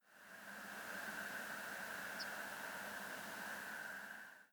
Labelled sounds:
Yellowhammer (Emberiza citrinella)
- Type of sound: flight call, nocturnal flight call
- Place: Tychy Hetmańska (near Tychy), Tychy, śląskie, Poland
- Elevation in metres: 260
- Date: 2019-11-11 20:31